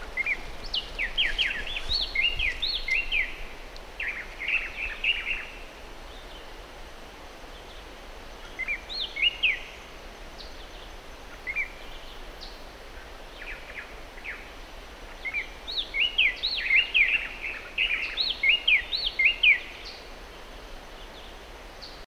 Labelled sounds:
Long-billed Wren (Cantorchilus longirostris)